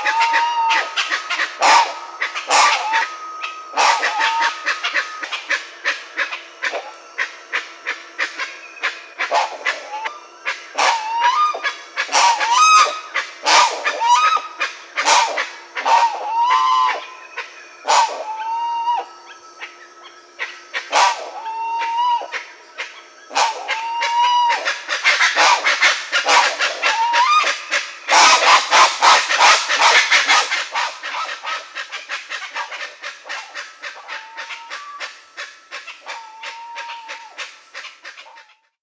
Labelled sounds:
Spix's Guan (Penelope jacquacu)
- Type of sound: call